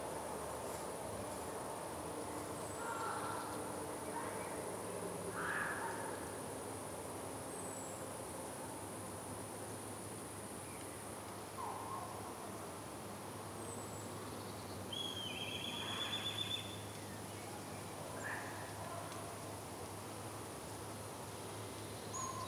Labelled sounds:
Black Kite (Milvus migrans)
- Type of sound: call